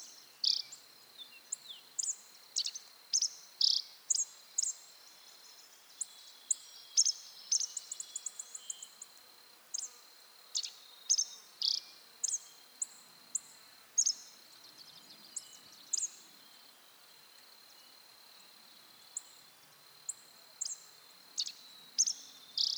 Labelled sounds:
Botteri's Sparrow (Peucaea botterii)
- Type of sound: song